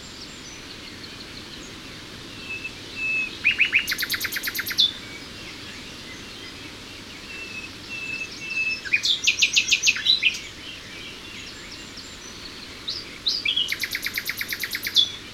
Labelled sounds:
Common Nightingale (Luscinia megarhynchos)
- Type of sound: song